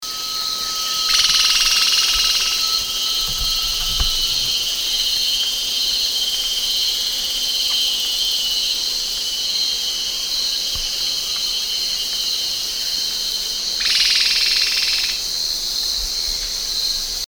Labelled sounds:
Sooty Antbird (Percnostola fortis)
- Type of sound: call, song
- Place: Bella Flor, Nicolas Suarez, Pando Department, Bolivia
- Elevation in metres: 220
- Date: 2019-08-29 10:18